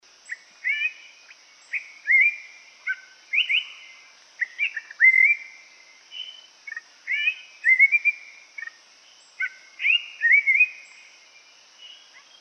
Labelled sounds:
Yellow-browed Bulbul (Acritillas indica)
- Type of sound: song
- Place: Kudawa area, Sri Lanka
- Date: 2016-04-01 6:00